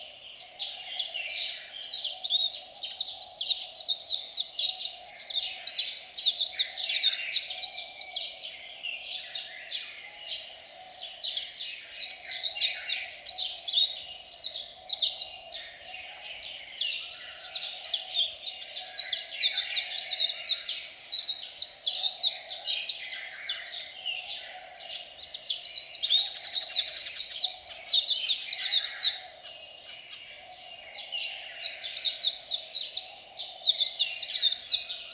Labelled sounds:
Swinhoe's White-eye (Zosterops simplex)
- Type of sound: dawn song